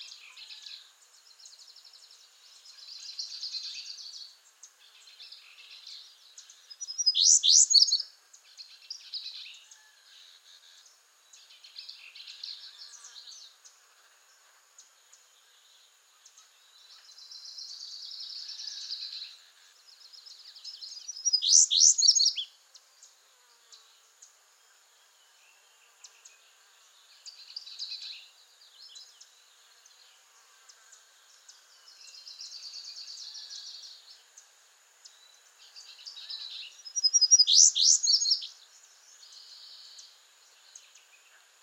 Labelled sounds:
Indigo Bunting (Passerina cyanea)
- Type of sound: song